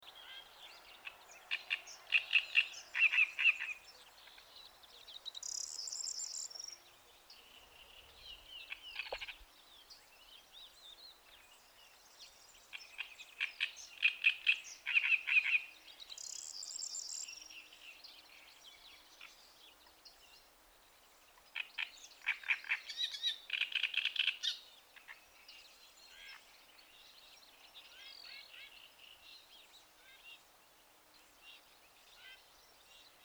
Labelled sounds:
Great Reed Warbler (Acrocephalus arundinaceus)
- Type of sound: song
- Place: Fronteira, Fronteira, Portalegre, Portugal
- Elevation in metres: 180
- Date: 2015-06-02 12:30